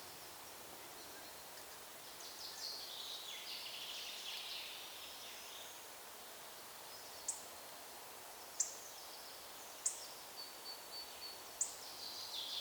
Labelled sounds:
Hawfinch (Coccothraustes coccothraustes)